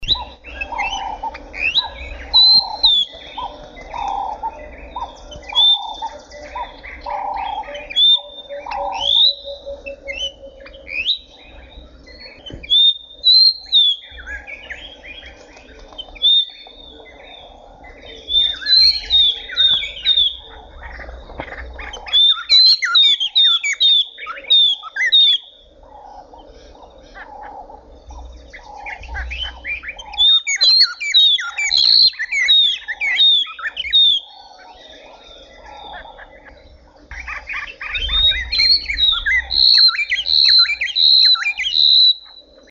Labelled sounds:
White-browed Robin-Chat (Cossypha heuglini)
- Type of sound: song
- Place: South Luangwa National Park Home, Zambia
- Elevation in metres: 510
- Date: 2006-01-10 06:00